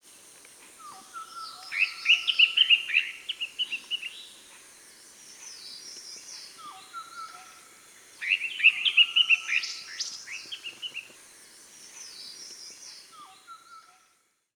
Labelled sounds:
Flavescent Bulbul (Pycnonotus flavescens)
- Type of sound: song
- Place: Deo Nui San, Vietnam
- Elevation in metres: 1000
- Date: 2013-01-04 06:22